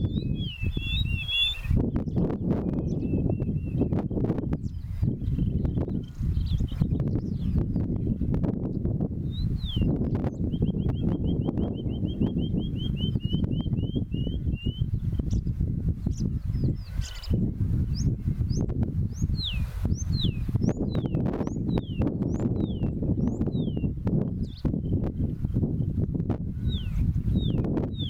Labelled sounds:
Kalahari Scrub Robin (Cercotrichas paena)
- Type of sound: call